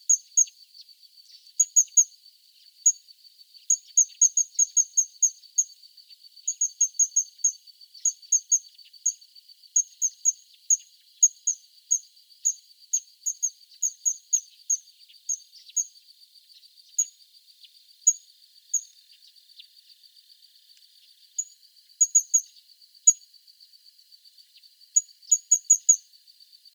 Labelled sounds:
Black-throated Sparrow (Amphispiza bilineata)
- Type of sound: vesper calling